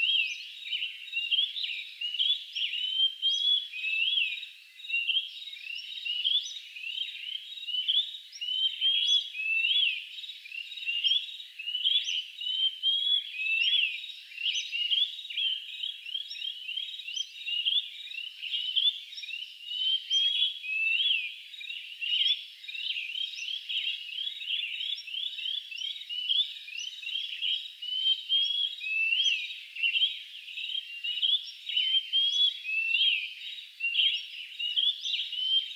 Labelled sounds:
Greater Pewee (Contopus pertinax)
- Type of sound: dawn song